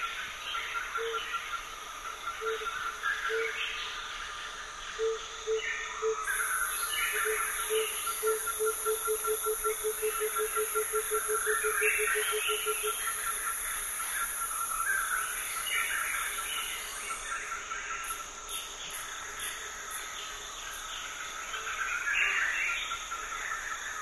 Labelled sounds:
Tambourine Dove (Turtur tympanistria)
- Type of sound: song